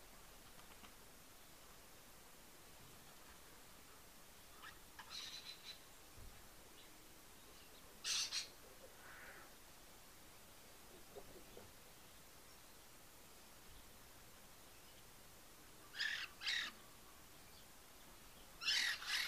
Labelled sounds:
Lesser Kestrel (Falco naumanni)